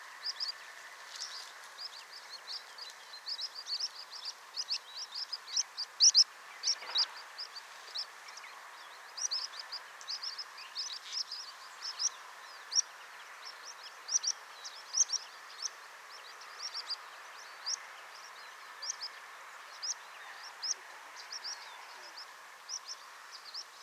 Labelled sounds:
Water Pipit (Anthus spinoletta)
- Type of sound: flight call, various call
- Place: Biscarrosse, Landes, Nouvelle-Aquitaine, France
- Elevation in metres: 20
- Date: 2019-10-27 08:00